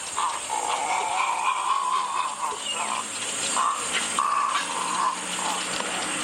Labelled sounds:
Little Egret (Egretta garzetta)
- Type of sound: call
- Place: Port Elizabeth, Port Elizabeth, Eastern Cape, South Africa
- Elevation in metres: 10
- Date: 2015-10-31 12:00
- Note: Bird heard calling in a heronry where it was nesting together with Cattle Egrets, Black-headed Herons and Black-crowned Night-herons